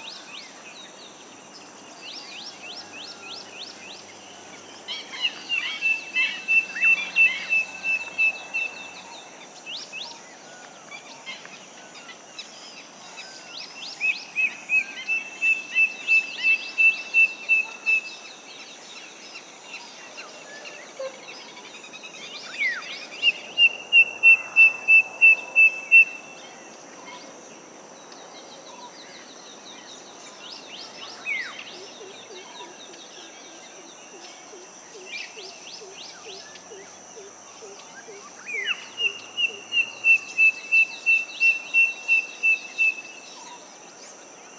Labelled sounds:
White-bellied Drongo (Dicrurus caerulescens)
- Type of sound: song